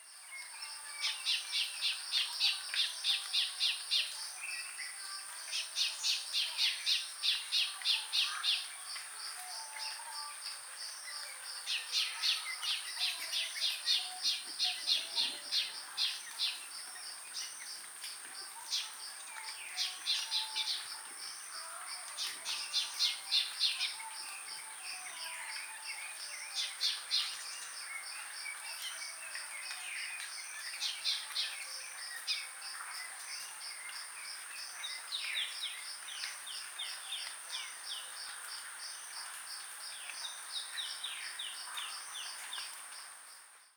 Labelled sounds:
Splendid Sunbird (Cinnyris coccinigastrus)
- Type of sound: call
- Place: Aburi, Akuapim North, Eastern Region, Ghana
- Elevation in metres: 460
- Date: 2018-06-03 13:00